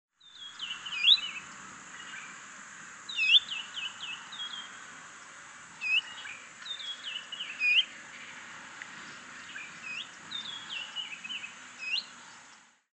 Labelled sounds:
Willow Warbler (Phylloscopus trochilus)